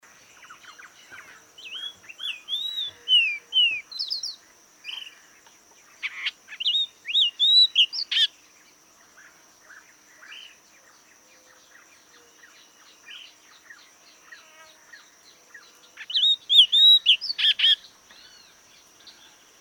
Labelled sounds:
Variable Oriole (Icterus pyrrhopterus)
- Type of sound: song
- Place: Pousada Araras, Pantanal, MT, Brazil
- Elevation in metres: 120
- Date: 2003-12-04 08:09